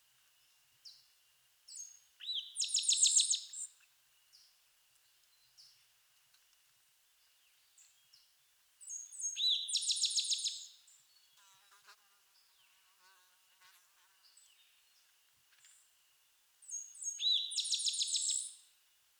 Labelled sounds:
Collared Towhee (Pipilo ocai)
- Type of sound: song